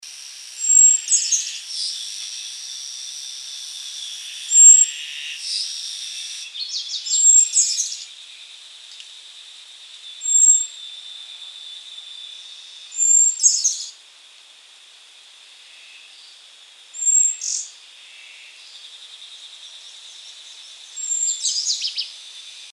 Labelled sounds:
Rufous-bellied Niltava (Niltava sundara)
- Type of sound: song
- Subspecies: denotata
- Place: Wawu Shan (entrance road), Sichuan, China
- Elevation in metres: 1750
- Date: 2006-05-01 11:30
- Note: Certainty: 90%. Not seen